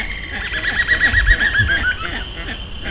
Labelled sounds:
Amazonian Barred Woodcreeper (Dendrocolaptes certhia)
- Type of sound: song
- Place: Cocha Cashu Biological Station, Manu National Park, Peru
- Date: 2001-09-18
- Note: one burst of song. Habitat: Evergreen lowland forest, Flood plain forest. Ref: CC8B552